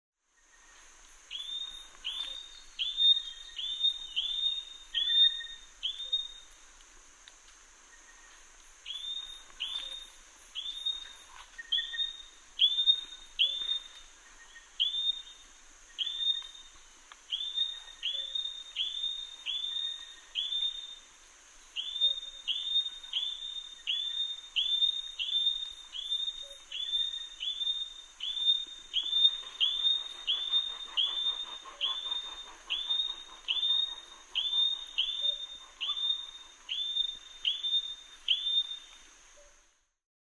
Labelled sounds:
Olive-green Camaroptera (Camaroptera chloronota)